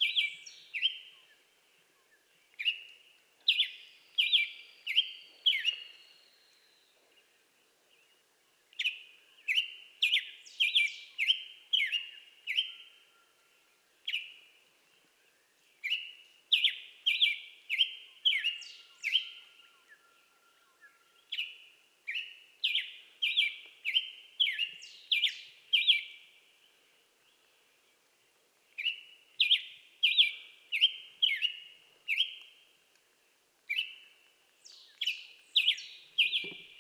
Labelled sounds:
Hepatic Tanager (Piranga hepatica)
- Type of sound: song